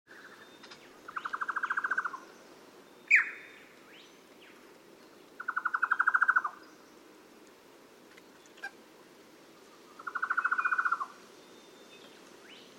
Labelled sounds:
Yellow-throated Honeyeater (Nesoptilotis flavicollis)
- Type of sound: Call
- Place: Derwent Bridge, Walls of Jerusalem NP Tas, Australia
- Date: 2012-01-05 13:48
- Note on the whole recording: Same recording as XC97722